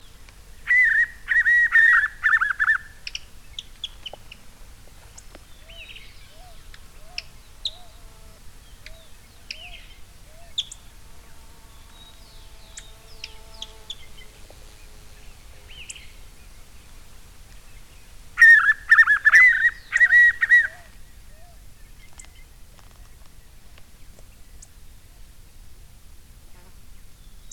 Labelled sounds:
Caatinga Puffbird (Nystalus maculatus)
- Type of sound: song
- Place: Canudos, Bahia, Brazil
- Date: 2004-01-26 07:00
- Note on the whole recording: ID certainty 100%. (Archiv. tape 302 side A track 15 seq. A)